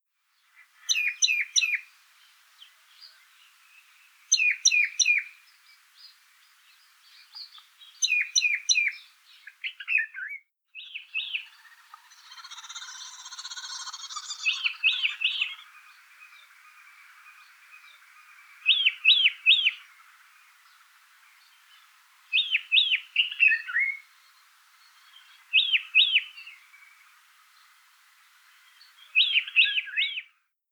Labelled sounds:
Ashy Tit (Melaniparus cinerascens)
- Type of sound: alarm call, call
- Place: Klerksdorp, Southern DC, North West, South Africa
- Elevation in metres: 1400
- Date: 2019-09-05 06:00
- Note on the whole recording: Combination of various calls made by the bird